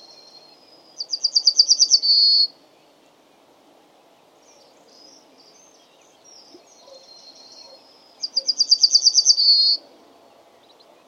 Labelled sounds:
Yellowhammer (Emberiza citrinella)